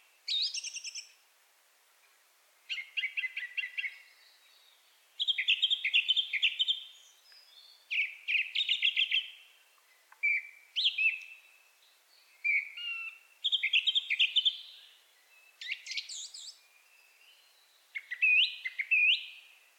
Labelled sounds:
Song Thrush (Turdus philomelos)
- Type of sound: song